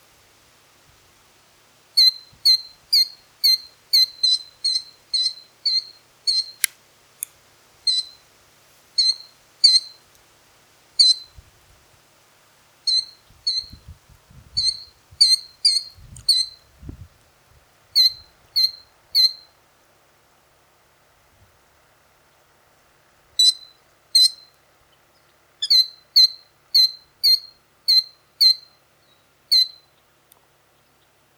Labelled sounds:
Killdeer (Charadrius vociferus)
- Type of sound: alarm call, call
- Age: adult
- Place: Honey Lake Wildlife Area, Lassen County, California, United States
- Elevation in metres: 1200
- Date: 2020-06-23 13:30
- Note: Adult on nest with young and egg Atr 6550 Tascam DR-05 Audacity